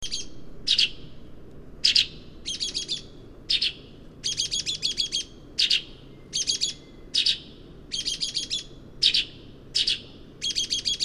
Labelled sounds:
Sultan Tit (Melanochlora sultanea)
- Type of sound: call?
- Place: Dibang Valley, Arunachal Pradesh, India
- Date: 2006-03-17